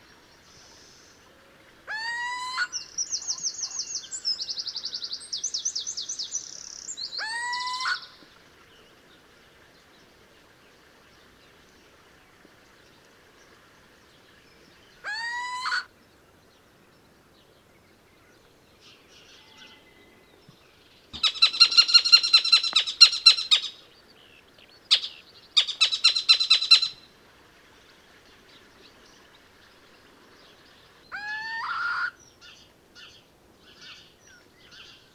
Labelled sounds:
Little Owl (Athene noctua)